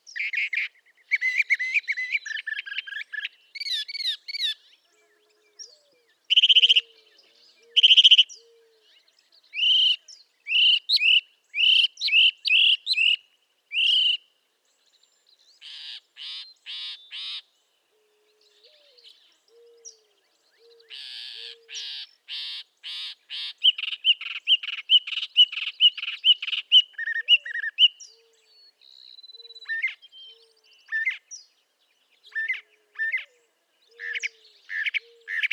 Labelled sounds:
Northern Mockingbird (Mimus polyglottos)